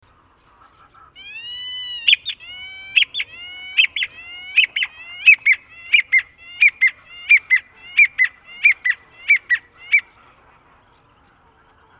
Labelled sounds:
Great Rufous Woodcreeper (Xiphocolaptes major)
- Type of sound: song
- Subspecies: remoratus
- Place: Pousada Piuval, Transpantaneira km 12, MT, Brazil
- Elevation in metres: 120
- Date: 2013-08-06 08:00
- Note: song from one of the pair in XC147028, in response to playback